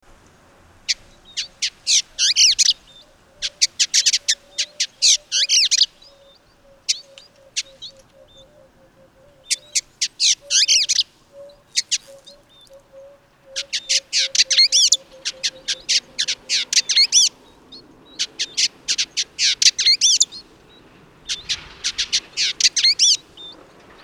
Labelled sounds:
Village Indigobird (Vidua chalybeata)
- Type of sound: song
- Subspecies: ultramarina
- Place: Sof Omar, Ethiopia
- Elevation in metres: 1200
- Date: 2015-01-01 11:00
- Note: simple songs from a male bird perched at eye-level in dense growth along the slopes of a small canyon